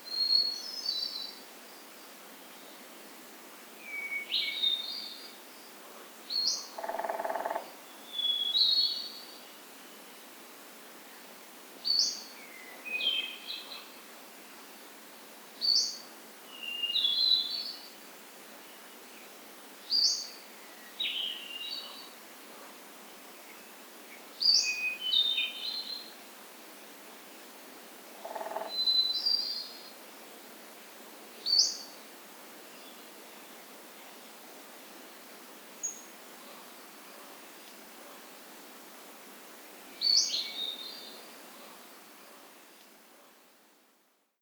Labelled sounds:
Hermit Thrush (Catharus guttatus)
- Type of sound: song